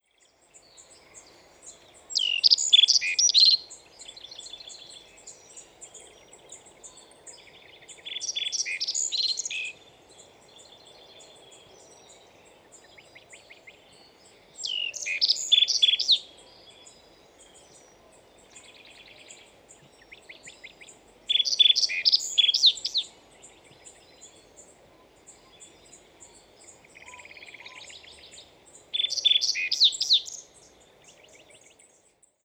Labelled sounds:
Black-faced Bunting (Emberiza spodocephala)
- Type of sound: song
- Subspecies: spodocephala
- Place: Muchinka, Russian Federation
- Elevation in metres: 160
- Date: 2016-05-19 06:21